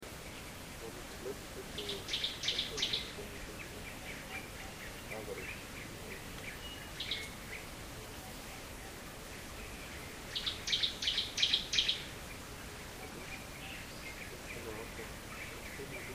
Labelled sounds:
Grey-backed Camaroptera (Camaroptera brevicaudata)
- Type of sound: call
- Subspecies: griseigula
- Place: Gwassi Hills, Kenya
- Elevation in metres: 1900
- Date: 2014-11-02 09:40